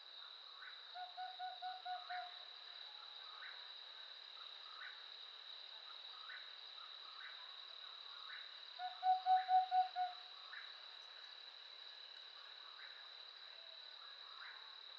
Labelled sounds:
Whiskered Screech Owl (Megascops trichopsis)
- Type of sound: song